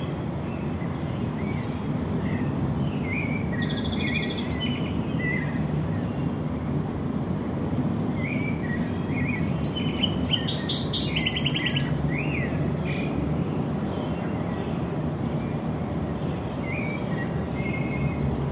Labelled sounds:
Song Sparrow (Melospiza melodia)
- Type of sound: song